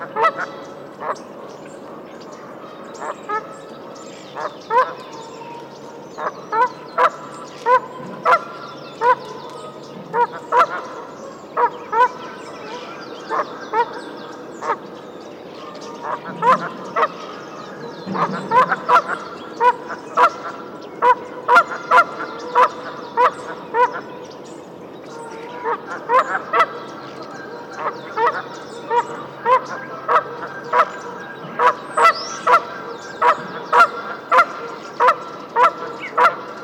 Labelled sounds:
Canada Goose (Branta canadensis)
- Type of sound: call